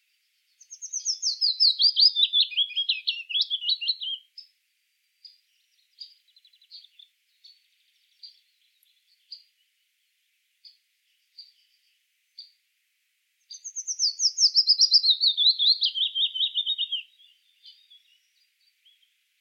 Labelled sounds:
Willow Warbler (Phylloscopus trochilus)
- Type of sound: song
- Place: Tollsträsket, Kirkkonummi, Uusimaa, Finland
- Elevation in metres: 0
- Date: 2016-05-12 20:01